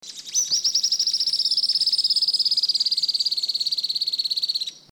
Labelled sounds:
Grey Elaenia (Myiopagis caniceps)
- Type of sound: song
- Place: Sucupira - Santa Cruz Cabrália, Bahia, Brazil
- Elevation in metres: 80
- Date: 2017-09-24 07:00
- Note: FCF2309 - Fonoteca Casa da Floresta